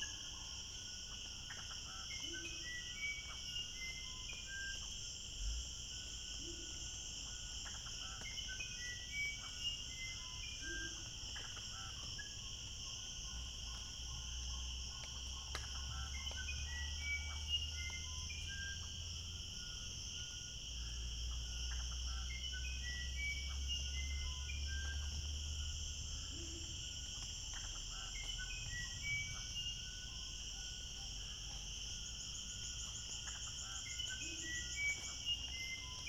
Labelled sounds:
Musician Wren (Cyphorhinus arada)
- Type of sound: song